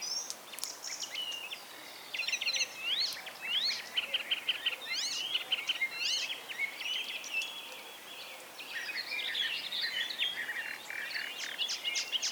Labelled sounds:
Icterine Warbler (Hippolais icterina)
- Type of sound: song